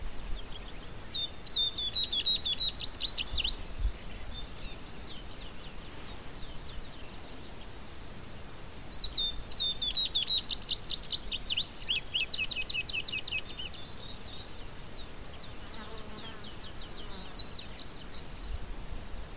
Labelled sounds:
Tropeiro Seedeater (Sporophila beltoni)
- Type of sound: song
- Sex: male
- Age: juvenile
- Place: Bom Jesus, Rio Grande do Sul, Brazil
- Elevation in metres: 900
- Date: 2023-01-16 10:09